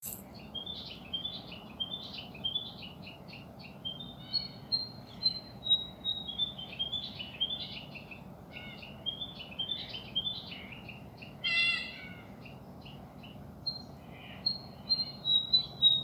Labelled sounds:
Northern Fantail (Rhipidura rufiventris)
- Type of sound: song
- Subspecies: isura
- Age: adult
- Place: Moth Block (Casuarina Coastal Reserve Land Care Group) (near Tiwi), Darwin Municipality, Northern Territory, Australia
- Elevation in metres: 10
- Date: 2022-05-25 07:34
- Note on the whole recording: song of high pitched piping notes interspersed with harsh 'chh' notes